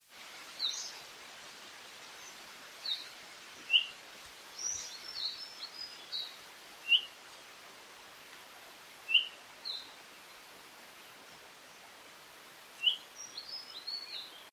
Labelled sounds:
Yellow-throated Whistler (Pachycephala macrorhyncha)
- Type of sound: call
- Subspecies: calliope
- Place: East Timor about 5-6 km from ID border, c. 4-5 km from the coast, East Timor
- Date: 2005-05-04